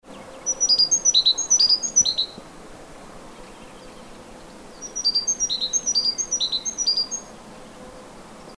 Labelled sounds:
Eurasian Blue Tit (Cyanistes caeruleus)
- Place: Berlin, Berlin, Germany
- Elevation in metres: 40
- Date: 2020-09-01 16:30
- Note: Also very common, but couldn't find a match after looking through many common bird calls. Sorry for the clutter with these but I don't know where else to ask ;)